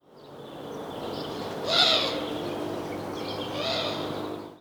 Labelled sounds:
Eurasian Collared Dove (Streptopelia decaocto)
- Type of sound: flight call
- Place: Santa Maria, Mato Santo Espírito(near Tavira), Tavira, Faro, Portugal
- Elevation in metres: 30
- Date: 2020-03-11 06:52